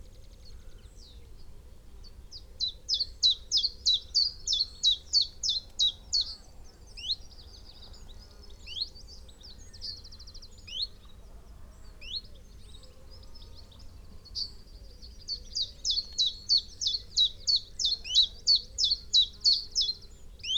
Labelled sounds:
Common Chiffchaff (Phylloscopus collybita)